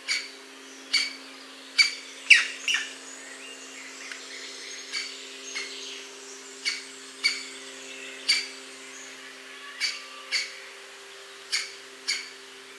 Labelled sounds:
European Green Woodpecker (Picus viridis)
- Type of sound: begging call